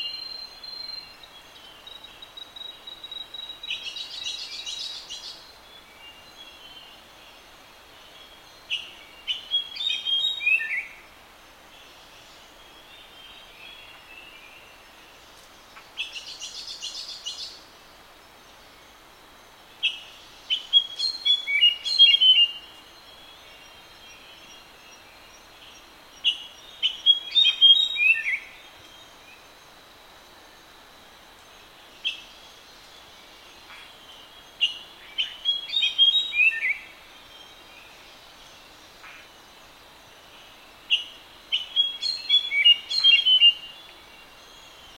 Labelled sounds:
Visayan Bulbul (Hypsipetes guimarasensis)